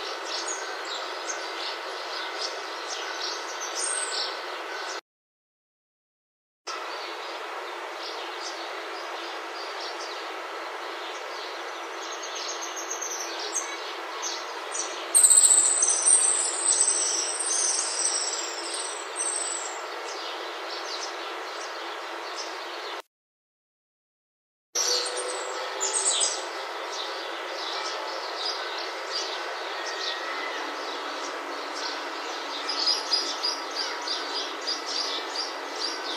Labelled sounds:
Little Swift (Apus affinis)
- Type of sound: flight call